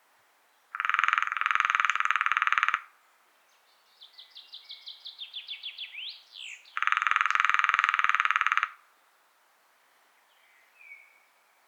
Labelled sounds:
Lesser Spotted Woodpecker (Dryobates minor)